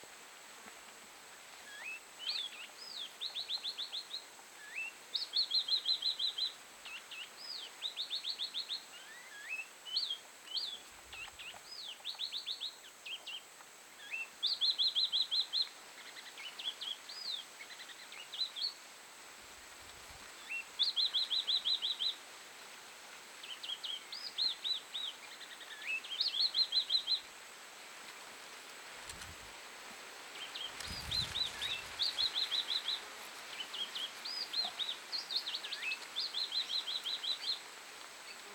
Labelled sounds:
Masked Gnatcatcher (Polioptila dumicola)
- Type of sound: song
- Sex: female, male
- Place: Est Parraga, Yacuma, Beni Department, Bolivia
- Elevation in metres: 150
- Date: 2022-04-17 16:53
- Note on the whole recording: after playback different song compared to XC722502 natural song